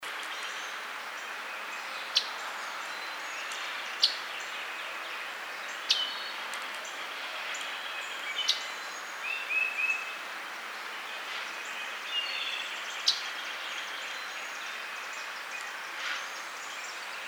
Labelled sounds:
Scarlet Tanager (Piranga olivacea)
- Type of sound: call
- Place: W Lancaster, Lancaster Co., Pennsylvania, United States
- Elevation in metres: 130
- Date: 2012-05-07 11:30
- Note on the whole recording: Natural calls from a female (same as in XC100680) perched 8-10m up in an ash in second growth woodlot